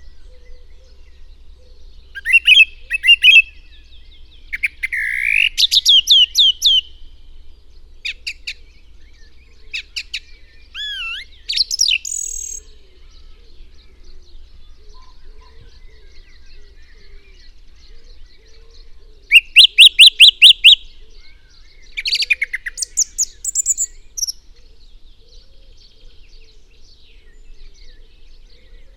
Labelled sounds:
Song Thrush (Turdus philomelos)
- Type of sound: song